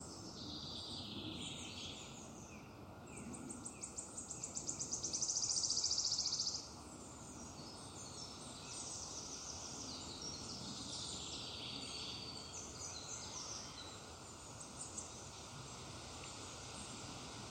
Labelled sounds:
Wood Warbler (Phylloscopus sibilatrix)
- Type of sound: song
- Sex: male
- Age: adult
- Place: Stockholm, Stockholm Municipality, Stockholms län, Sweden
- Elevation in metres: 30
- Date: 2021-06-21 10:00